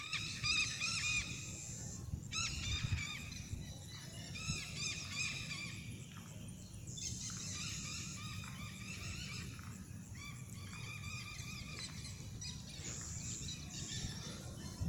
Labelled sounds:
Red-bellied Macaw (Orthopsittaca manilatus)
- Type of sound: song
- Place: Campus da Universidade Federal do Acre, Brazil
- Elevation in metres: 160
- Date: 2017-06-15 08:30